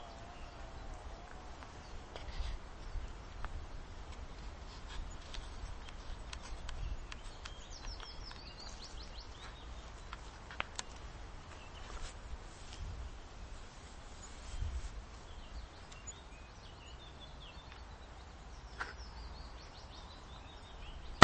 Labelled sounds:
Willow Warbler (Phylloscopus trochilus)
- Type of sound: song
- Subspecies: trochilus
- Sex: male
- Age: adult
- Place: Gmina Kęty (near Kęty), Powiat oświęcimski, Małopolskie, Poland
- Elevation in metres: 280
- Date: 2021-05-06 17:30